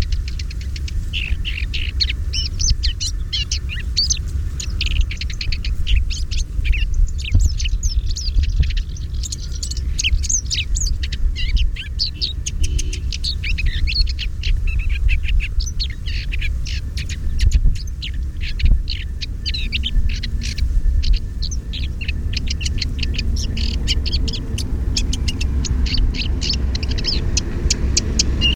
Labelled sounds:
Manchurian Reed Warbler (Acrocephalus tangorum)
- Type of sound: song